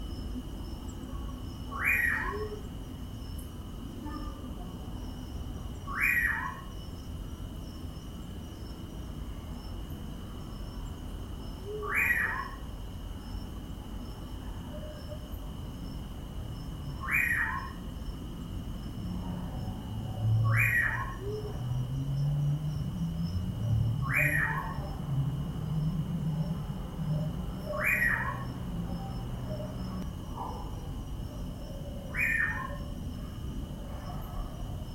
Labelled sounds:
Pauraque (Nyctidromus albicollis)
- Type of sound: song
- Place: Niterói, Niterói, Rio de Janeiro, Brazil
- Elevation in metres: 10
- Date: 2017-07-24 18:04